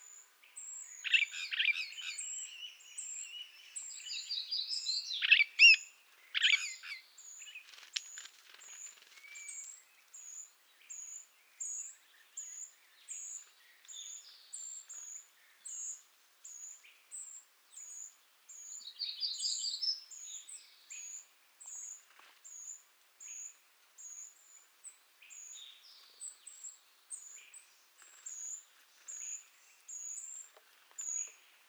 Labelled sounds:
Brown Creeper (Certhia americana)
- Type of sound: call